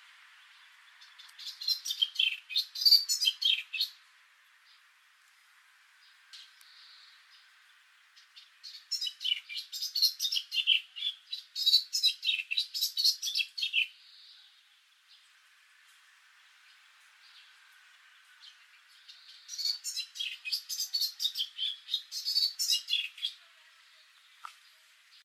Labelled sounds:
Eastern Olivaceous Warbler (Iduna pallida)
- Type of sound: song